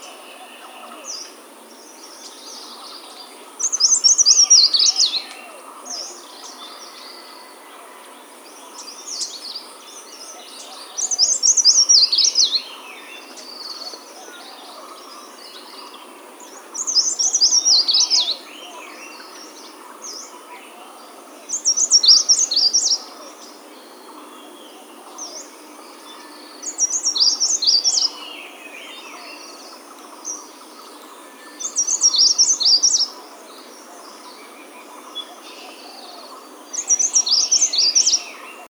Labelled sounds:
Kloss's Leaf Warbler (Phylloscopus ogilviegranti)
- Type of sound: song